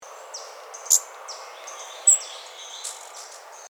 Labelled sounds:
Purple-throated Mountaingem (Lampornis calolaemus)
- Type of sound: call
- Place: Sendero Los Quetzales, Chiriqui Province, Panama
- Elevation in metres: 2200
- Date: 2009-03-23 10:00
- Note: calls from a male bird leaving a perch. This bird was clearly a purple-throated male; this species is not supposed to this far west, per Ridgely & Gwynne